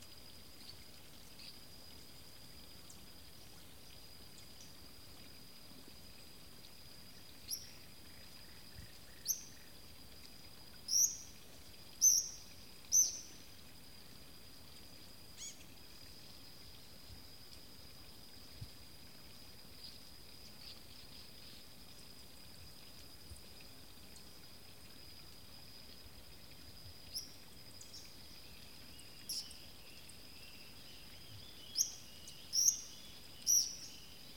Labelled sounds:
Yellow-olive Flatbill (Tolmomyias sulphurescens)
- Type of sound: song